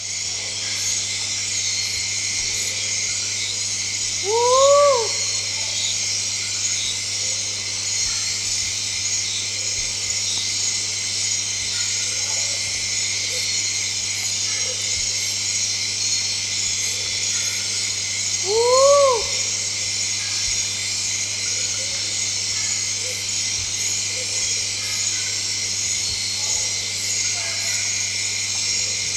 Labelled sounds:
Mottled Owl (Strix virgata)
- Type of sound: call
- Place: Yasuni Research Station, Ecuador
- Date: 2002-09-23 20:30
- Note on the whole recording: Perch height 4 m. Distance to mike: 15 m. Response to playback. Bird approached on playback. first three calls given in response to pbk of black-banded owl; second cut response to playback of first cut. Habitat: Evergreen lowland forest, Terra firme forest, Ridge-top. Ref: EC02A80